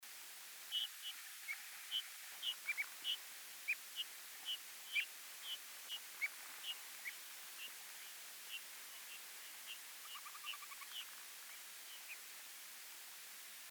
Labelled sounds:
Bar-tailed Lark (Ammomanes cinctura)
- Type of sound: flight call
- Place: Hegra, AlUla, Al Madinah Province, Saudi Arabia
- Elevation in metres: 950
- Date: 2021-12-12 08:11